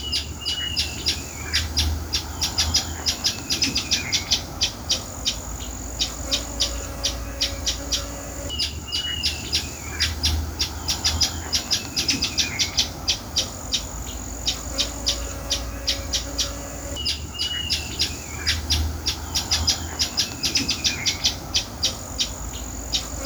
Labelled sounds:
Pale-billed Parrotbill (Chleuasicus atrosuperciliaris)
- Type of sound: call
- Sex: female, male
- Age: adult
- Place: Phúc Than, Than Uyên District, Lai Chau, Vietnam
- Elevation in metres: 1000
- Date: 2022-03-29 14:30
- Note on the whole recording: They in pair and very active, maybe in breeding time